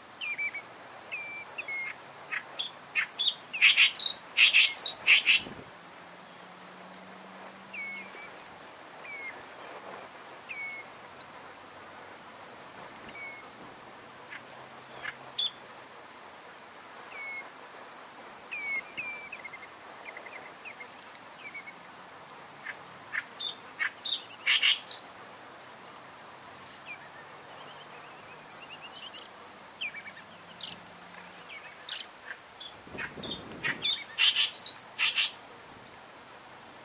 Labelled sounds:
Clamorous Reed Warbler (Acrocephalus stentoreus)
- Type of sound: song